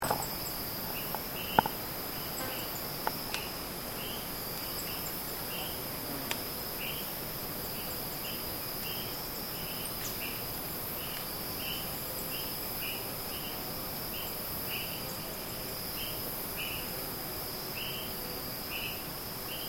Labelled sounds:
Negros Striped Babbler (Zosterornis nigrorum)
- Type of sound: call
- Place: Negros; Mt. Talinas area, near Valencia, Philippines
- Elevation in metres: 1300
- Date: 2010-05-09
- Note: Previously published on AVoCet as AV10841. Certainty: 100%. ID determined by: not specifically indicated; recordist normally sees birds recorded and indicates if any question. GPS: recordist's estimate